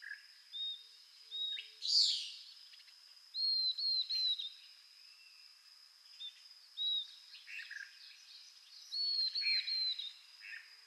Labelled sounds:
Northern Beardless Tyrannulet (Camptostoma imberbe)
- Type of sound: dawn song